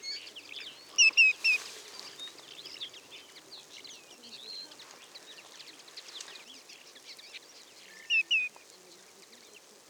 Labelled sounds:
Common Greenshank (Tringa nebularia)
- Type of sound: flight call
- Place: Saint-Quentin-en-Tourmont, Somme, Hauts-de-France, France
- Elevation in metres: 10
- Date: 2020-10-17 07:30